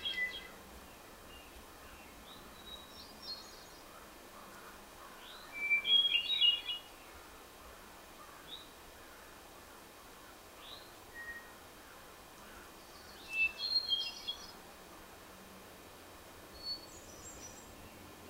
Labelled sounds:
Hermit Thrush (Catharus guttatus)
- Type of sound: song